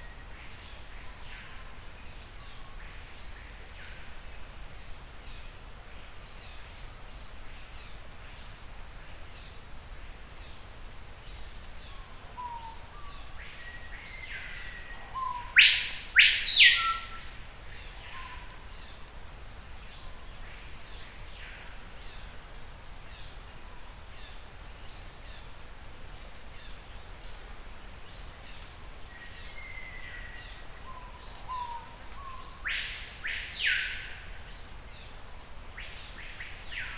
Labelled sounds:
Screaming Piha (Lipaugus vociferans)
- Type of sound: song